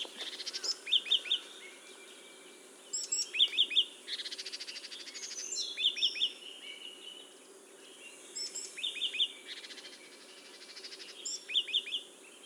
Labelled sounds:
Yellow-cheeked Tit (Machlolophus spilonotus)